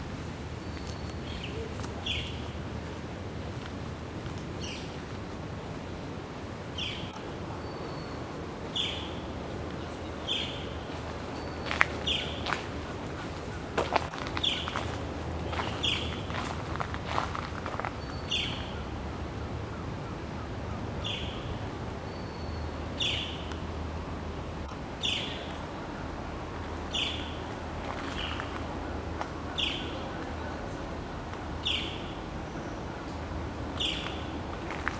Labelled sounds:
Boat-billed Flycatcher (Megarynchus pitangua)
- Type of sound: song
- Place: Parque Deininger, La Libertad, El Salvador
- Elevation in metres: 130
- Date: 2015-10-09 03:00